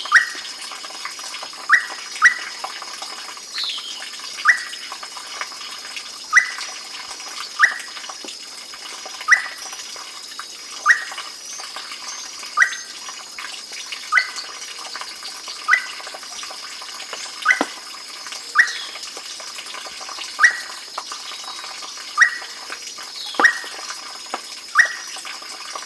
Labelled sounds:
Short-tailed Antthrush (Chamaeza campanisona)
- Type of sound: call